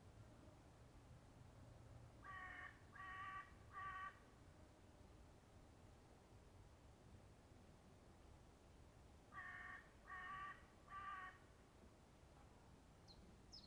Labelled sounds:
Carrion Crow (Corvus corone)
- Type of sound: call
- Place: Bobingen / Schwettinger -in Bayern, Germany
- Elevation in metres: 516
- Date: 2022-07-17